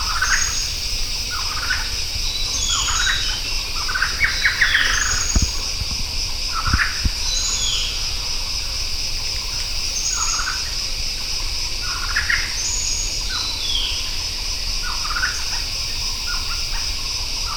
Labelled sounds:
Collared Babbler (Gampsorhynchus torquatus)
- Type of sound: call